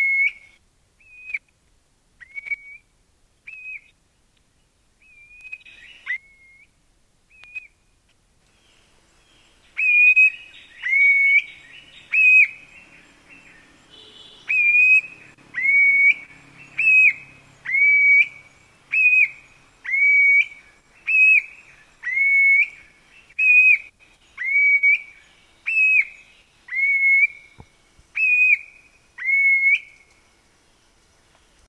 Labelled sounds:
Falcated Wren-Babbler (Ptilocichla falcata)
- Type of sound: song